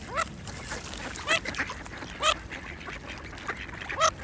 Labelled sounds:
Mandarin Duck (Aix galericulata)
- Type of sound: call
- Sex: female
- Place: Bramhall Park (near Bramhall), Greater Manchester, England, United Kingdom
- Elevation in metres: 70
- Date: 2023-12-19 14:30
- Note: Calls from bird competing for food with other ducks; British populations are feral